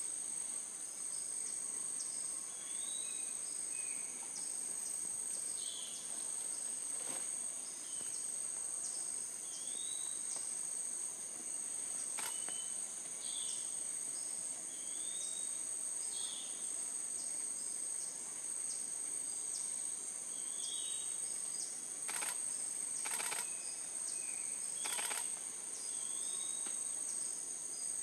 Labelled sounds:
Crested Eagle (Morphnus guianensis)
- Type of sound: call